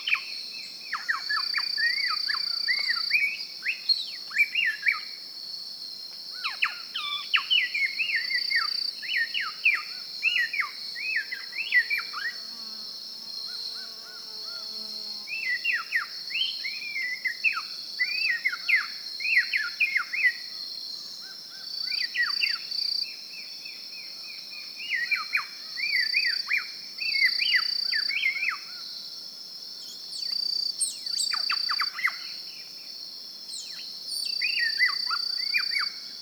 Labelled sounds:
Moustached Wren (Pheugopedius genibarbis)
- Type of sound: song